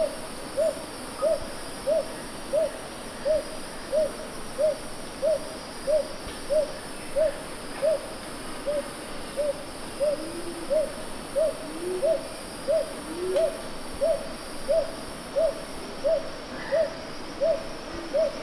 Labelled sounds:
Bronze Ground Dove (Pampusana beccarii)
- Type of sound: song